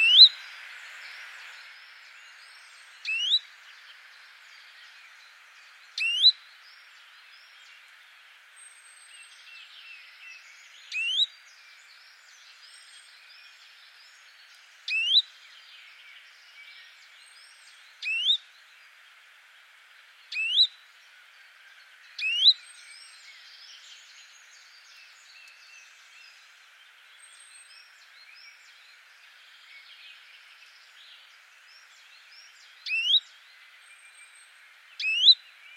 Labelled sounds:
Western Bonelli's Warbler (Phylloscopus bonelli)
- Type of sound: call